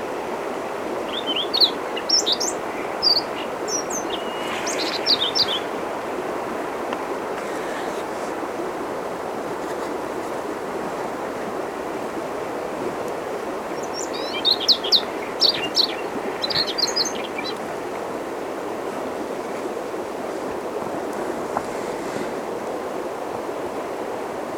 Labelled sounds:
Siberian Rubythroat (Calliope calliope)
- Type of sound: song